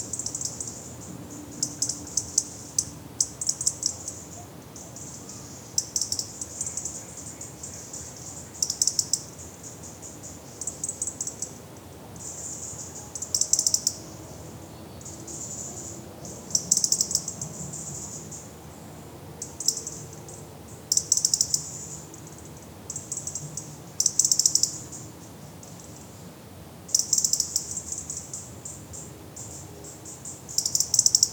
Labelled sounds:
European Robin (Erithacus rubecula)
- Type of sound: call